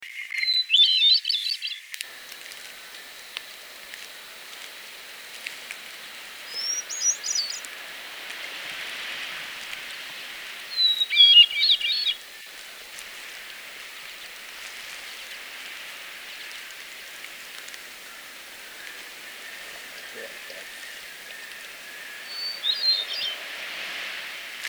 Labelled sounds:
Hermit Thrush (Catharus guttatus)
- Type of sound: song
- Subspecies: guttatus
- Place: Cape Nome, Nome Census Area, Alaska, United States
- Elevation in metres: 80
- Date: 2015-06-02 20:50